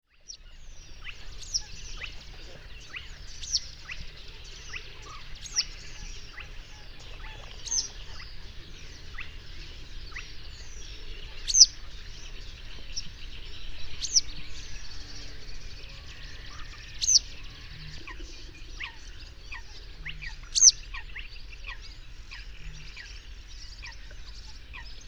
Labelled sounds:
Citrine Wagtail (Motacilla citreola)
- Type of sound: call
- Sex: male
- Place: Gmina Narewka (near Michnówka), Hajnówka County, Podlaskie Voivodeship, Poland
- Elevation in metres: 150
- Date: 2007-06-07 07:00